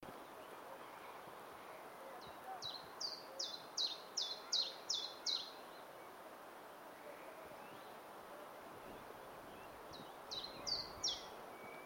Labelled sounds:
Common Chiffchaff (Phylloscopus collybita)
- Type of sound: song
- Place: Montmaur, Hautes-Alpes, Provence-Alpes-Côte d'Azur, France
- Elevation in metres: 1400
- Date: 2019-05-31 18:30